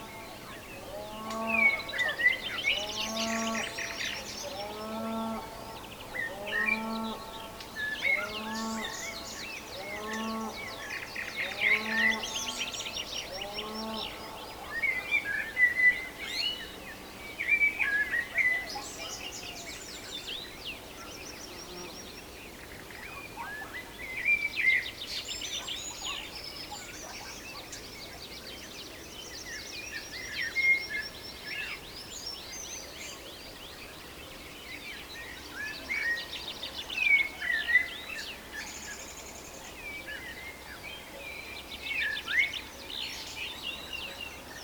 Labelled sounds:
Common Blackbird (Turdus merula)
- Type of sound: song